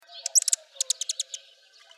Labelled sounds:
Violet-crowned Hummingbird (Leucolia violiceps)
- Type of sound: call
- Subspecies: ellioti
- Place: Alamos, Sonora, Mexico
- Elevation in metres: 300
- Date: 2019-04-17 05:53
- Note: one interaction call series